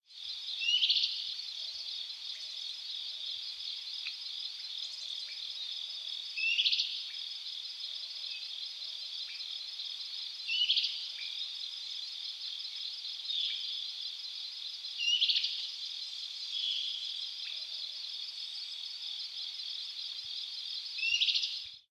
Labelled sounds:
Olive-chested Flycatcher (Myiophobus cryptoxanthus)
- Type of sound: call
- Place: Abra Patricia road, San Martín, Peru
- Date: 2008-01-04 08:30
- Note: ID certainty 100%. (Archiv. tape 526 side A track 9 seq. A)